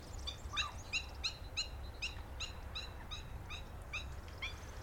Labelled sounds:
Black-winged Stilt (Himantopus himantopus)
- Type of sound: call
- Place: Alt Camp (near El Pla de Santa Maria), Tarragona, Catalunya, Spain
- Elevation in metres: 320
- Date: 2021-04-01 09:30